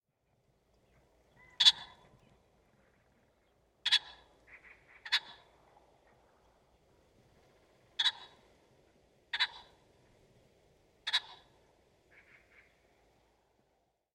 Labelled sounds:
Common Pheasant (Phasianus colchicus)
- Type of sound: call
- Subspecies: pallasi
- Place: Muraviovka Park, Russian Federation
- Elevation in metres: 120
- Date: 2016-04-18 07:33